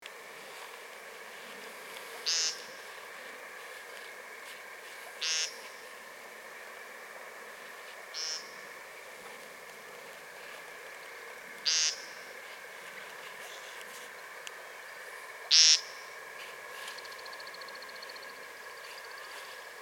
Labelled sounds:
American Woodcock (Scolopax minor)
- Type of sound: flight call, song
- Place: Cannon River Wilderness Area, Rice, Minnesota, United States
- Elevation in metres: 280
- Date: 2013-05-16 21:08
- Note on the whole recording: A couple iterations of a woodcock display over a calcareous fen. A second woodcock can be heard displaying in the background. Recorded with homemade Parabolic reflector and Olympus LS-10S. Some light filtering below 500Hz